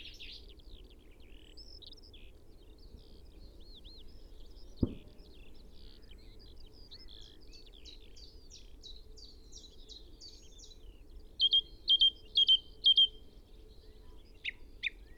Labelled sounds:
Song Thrush (Turdus philomelos)
- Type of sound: call